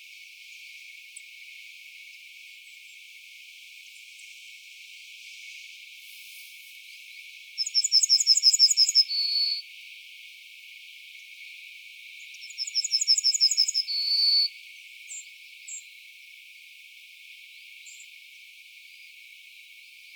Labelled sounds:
Yellowhammer (Emberiza citrinella)
- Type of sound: song